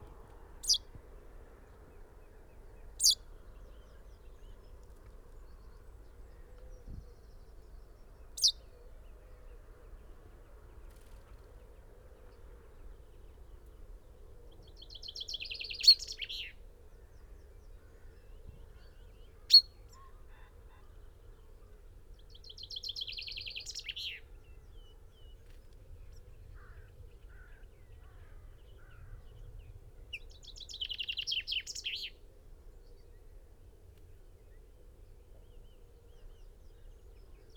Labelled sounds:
Common Chaffinch (Fringilla coelebs)